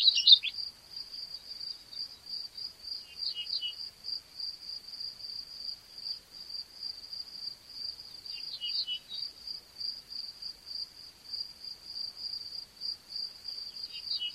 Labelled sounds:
Common Whitethroat (Curruca communis)
- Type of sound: song